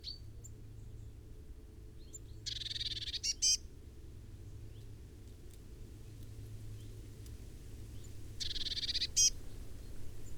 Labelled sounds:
Eurasian Blue Tit (Cyanistes caeruleus)
- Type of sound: call
- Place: Ryedale District (near West Lutton), North Yorkshire, England, United Kingdom
- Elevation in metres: 100
- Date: 2016-09-20 08:08